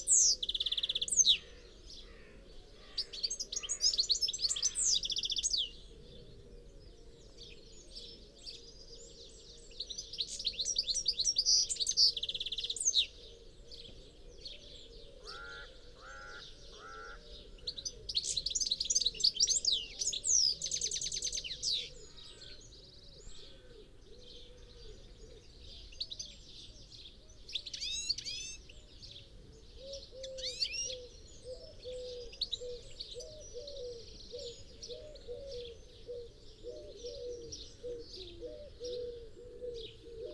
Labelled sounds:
European Goldfinch (Carduelis carduelis)